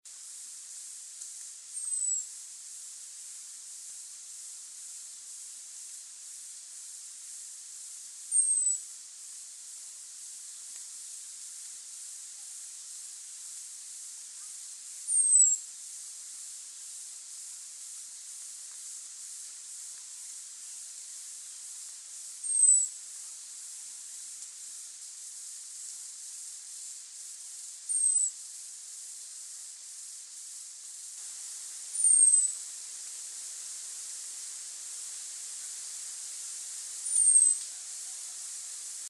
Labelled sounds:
Pale-breasted Thrush (Turdus leucomelas)
- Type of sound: call
- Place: São Sebastião do Paraíso, Minas Gerais, Brazil
- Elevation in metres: 920
- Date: 2000-01-01 15:10
- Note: DCB 298-4